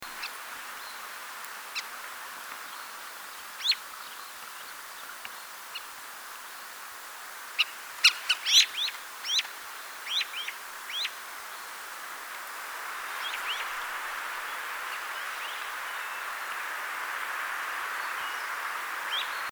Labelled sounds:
Blue Swallow (Hirundo atrocaerulea)
- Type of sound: flight call
- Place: Chelinda Campground, Nyika National Park, Rumphi, Northern Region, Malawi
- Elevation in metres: 2300
- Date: 2015-12-01 19:00
- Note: Several birds feeding over the campsite and adjacent trees near dusk